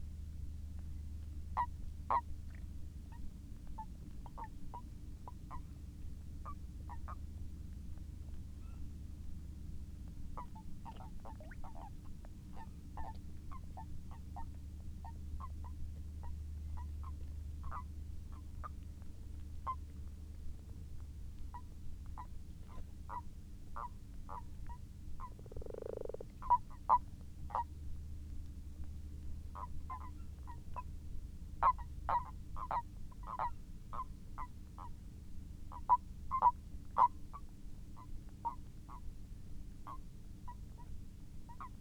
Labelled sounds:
Common Toad (Bufo bufo)
- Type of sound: advertisement call